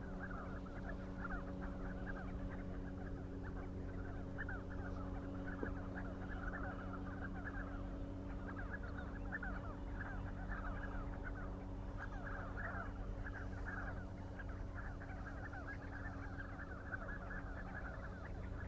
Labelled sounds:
Spotted Sandgrouse (Pterocles senegallus)
- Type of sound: call